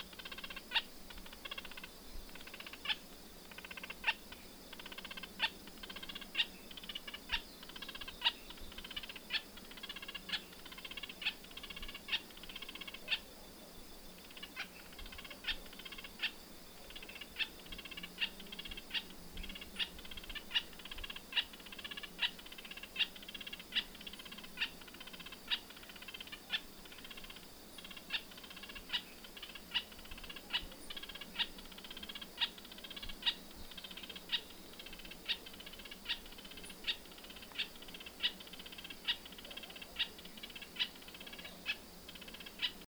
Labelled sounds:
Rufous-capped Spinetail (Synallaxis ruficapilla)
- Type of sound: call